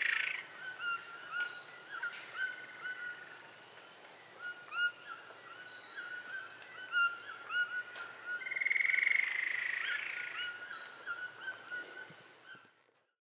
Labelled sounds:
Spot-backed Antwren (Herpsilochmus dorsimaculatus)
- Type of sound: song